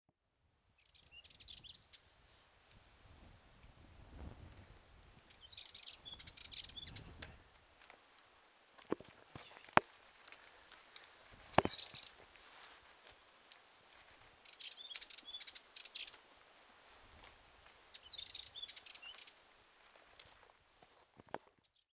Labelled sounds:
Tristram's Warbler (Curruca deserticola)
- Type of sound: song
- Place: Tidrite, Province de Tinghir, Drâa-Tafilalet, Morocco
- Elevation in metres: 2000
- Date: 2023-04-07 17:30